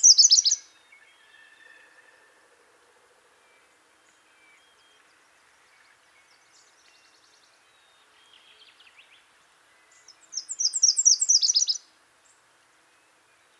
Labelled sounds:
Nashville Warbler (Leiothlypis ruficapilla)